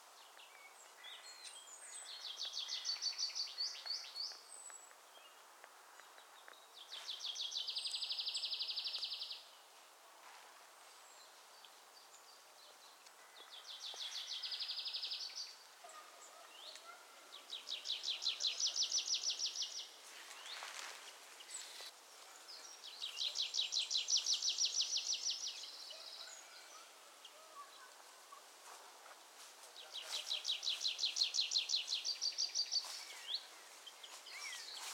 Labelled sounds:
Tree Pipit (Anthus trivialis)
- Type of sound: song
- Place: Savigné-l'Évêque, Sarthe, Pays de la Loire, France
- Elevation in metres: 120
- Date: 2021-04-12 15:00